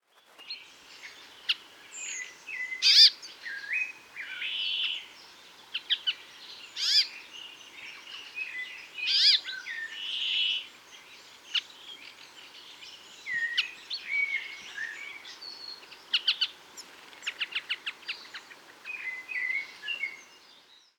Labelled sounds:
Brambling (Fringilla montifringilla)
- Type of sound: call, flight call, song
- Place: Sandvika, Lierne, Trøndelag, Norway
- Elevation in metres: 480
- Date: 2021-05-10 09:55